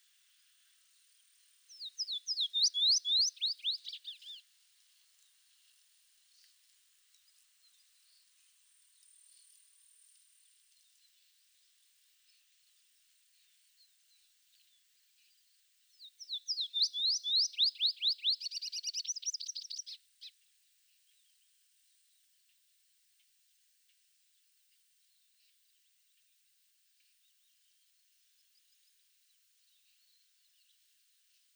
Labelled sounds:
Cinnamon-rumped Seedeater (Sporophila torqueola)
- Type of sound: song